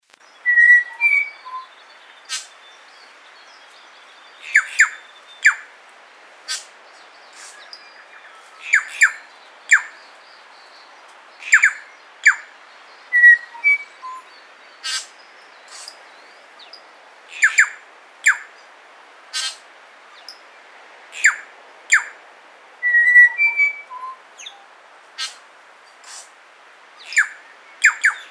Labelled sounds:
New Zealand Bellbird (Anthornis melanura)
- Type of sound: call, song
- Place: Tawharanui Regional Park, Auckland, Auckland, New Zealand
- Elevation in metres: 20
- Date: 2015-11-27 10:30
- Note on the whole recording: Natural song from one of two birds countersinging from about 4m up inside a small tree at edge of native forest over stream